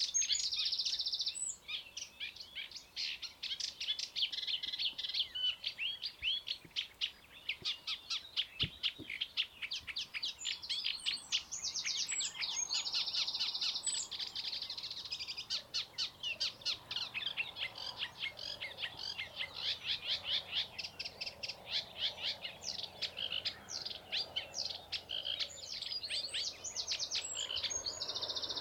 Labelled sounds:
Marsh Warbler (Acrocephalus palustris)
- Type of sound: song